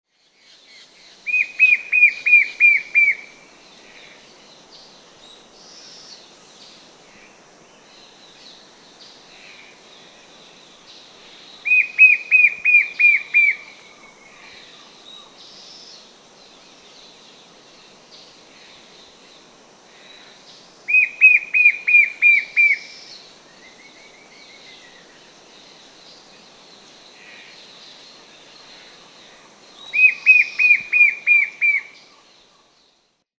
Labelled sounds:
White-shouldered Fire-eye (Pyriglena leucoptera)
- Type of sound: canto
- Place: Parque Estadual de Intervales, Brazil
- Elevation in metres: 950
- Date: 2018-01-25 08:10